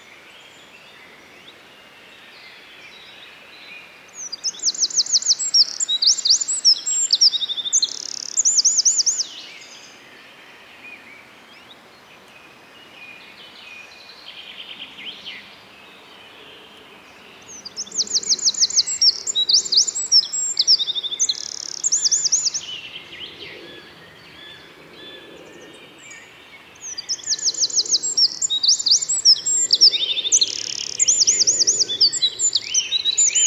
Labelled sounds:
Eurasian Wren (Troglodytes troglodytes)
- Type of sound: song